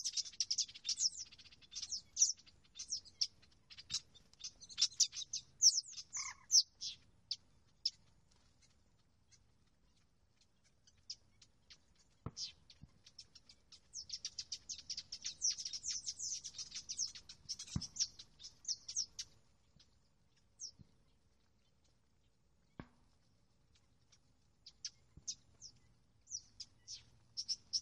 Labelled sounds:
Black-headed Weaver (Ploceus melanocephalus)